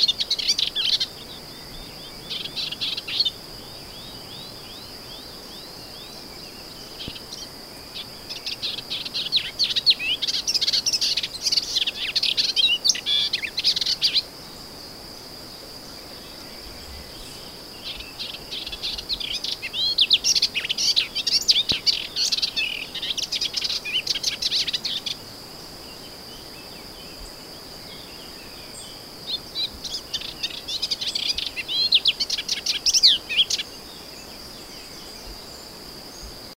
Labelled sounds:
Melodious Warbler (Hippolais polyglotta)
- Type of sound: song